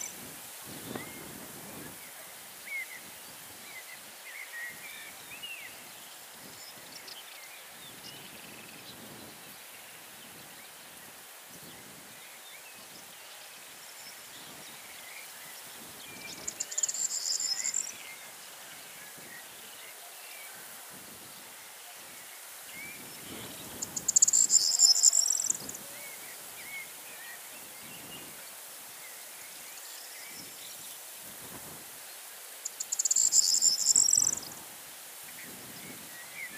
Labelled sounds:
Corn Bunting (Emberiza calandra)
- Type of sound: song